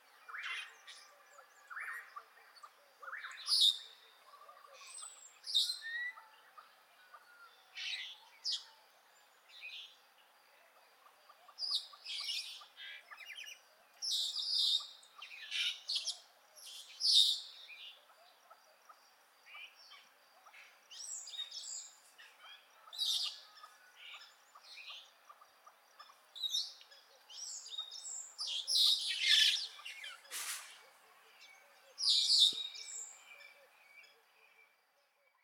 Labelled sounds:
Senegal Parrot (Poicephalus senegalus)
- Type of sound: call